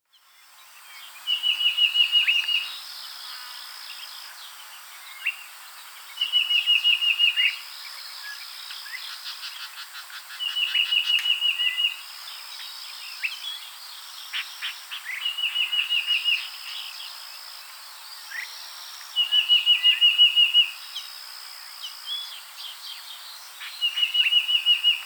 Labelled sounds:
Black-crested Titmouse (Baeolophus atricristatus)
- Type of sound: song
- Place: Texas: Kinney County; 5.3 km SE of Brackettville, Tim Ward Ranch, United States
- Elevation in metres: 340
- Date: 2015-05-02 11:00
- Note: oak forest; Field Number: TX2015 JRS 09